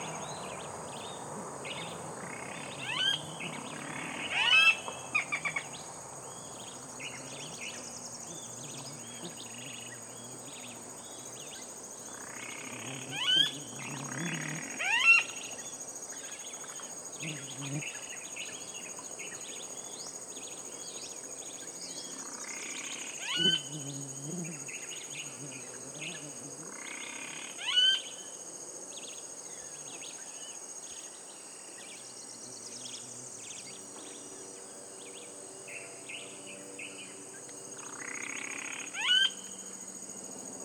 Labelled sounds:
Blackish Rail (Pardirallus nigricans)
- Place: Iguazú, Misiónes, Argentina
- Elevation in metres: 220
- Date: 2022-12-04 09:30
- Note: A pair (?) calling to each other in the marsh below the observatory